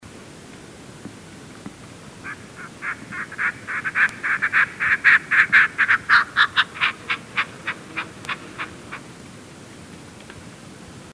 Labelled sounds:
Imperial Snipe (Gallinago imperialis)
- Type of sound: song
- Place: Pichincha: Loma Yanayacu Polylepis forest, Volcán Pichincha, Ecuador
- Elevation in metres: 3700
- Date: 1991-01-10 18:30